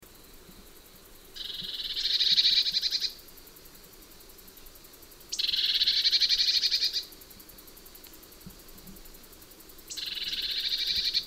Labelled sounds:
Eurasian Blue Tit (Cyanistes caeruleus)
- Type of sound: call
- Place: Bocchigliero, Province of Cosenza, Calabria, Italy
- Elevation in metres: 1000
- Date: 2013-07-15 10:00